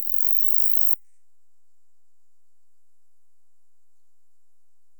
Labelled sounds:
Greek Predatory Bush-cricket (Saga hellenica)
- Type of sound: calling song
- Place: Epirus, S of Aggelon Katafigi, 2-3 km NW Aspraggeli 14.VII.2023 loc 2, Greece
- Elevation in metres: 950
- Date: 2023-07-21 18:32